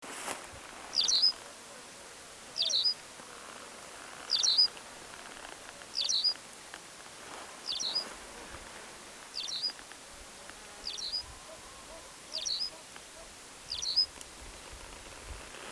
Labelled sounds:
Tawny Pipit (Anthus campestris)
- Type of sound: song
- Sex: male
- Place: Yrgyz District, Aktobe, Kazakhstan
- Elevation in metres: 120
- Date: 2014-05-17 07:30